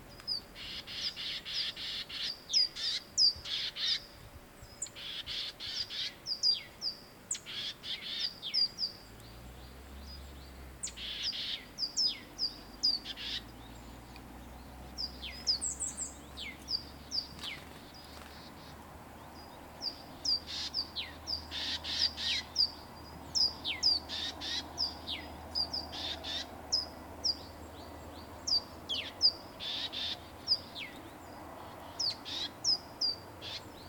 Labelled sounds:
Coal Tit (Periparus ater)
- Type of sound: alarm call
- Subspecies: cypriotes
- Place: Troodos Visitor Centre, Cyprus
- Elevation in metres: 1700
- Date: 2013-02-21 17:29